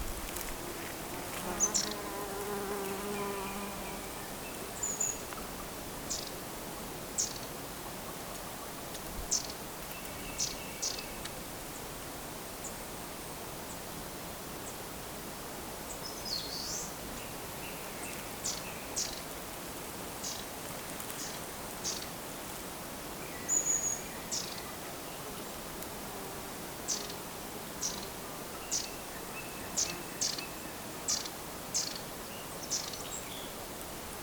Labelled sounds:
Long-tailed Tit (Aegithalos caudatus)
- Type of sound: call